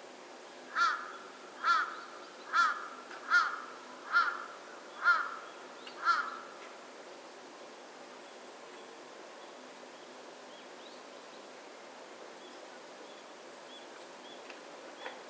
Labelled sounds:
Large-billed Crow (Corvus macrorhynchos)